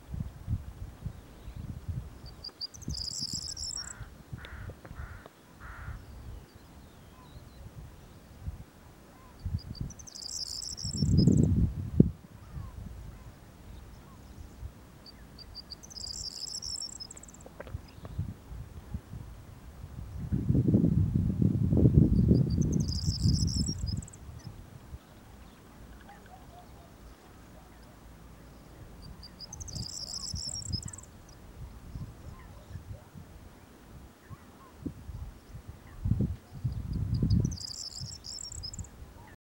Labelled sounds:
Corn Bunting (Emberiza calandra)
- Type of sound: song